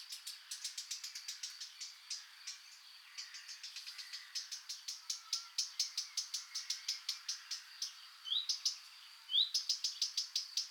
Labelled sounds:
Common Redstart (Phoenicurus phoenicurus)
- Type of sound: alarm call